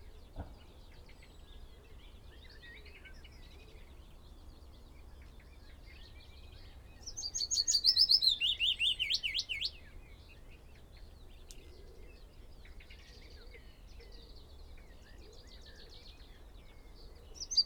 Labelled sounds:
Willow Warbler (Phylloscopus trochilus)
- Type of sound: song